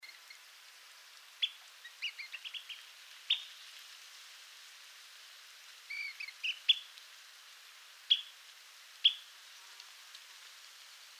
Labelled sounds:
Alder Flycatcher (Empidonax alnorum)
- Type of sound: call
- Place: Luyben Mainline Access Road, Liard Highway, British Columbia, Canada
- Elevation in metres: 500
- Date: 2014-06-15 14:59
- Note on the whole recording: first recording of this individual; regular pip calls and a variety of little contact/interact calls, which I believed were all from Alder